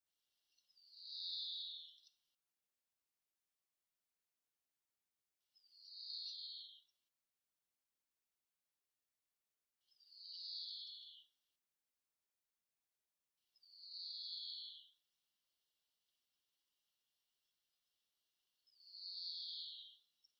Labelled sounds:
European Greenfinch (Chloris chloris)
- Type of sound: foot steps
- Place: Campus Vallée (near Bures-sur-Yvette), Essonne, Île-de-France, France
- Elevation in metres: 60
- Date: 2022-07-10 13:55